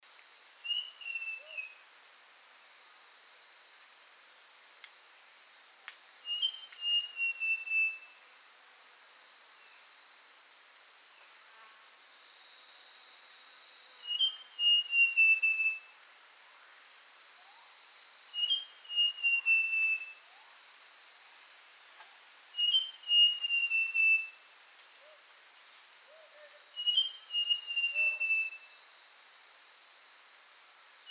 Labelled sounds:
Mountain Mouse-warbler (Origma robusta)
- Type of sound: song
- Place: Menyambouw, Pegunungan Arfak, Papua Barat, Indonesia
- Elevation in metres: 1400
- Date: 2018-11-22 13:04